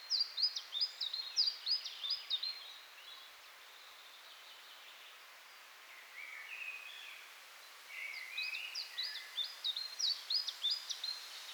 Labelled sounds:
Common Chiffchaff (Phylloscopus collybita)
- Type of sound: song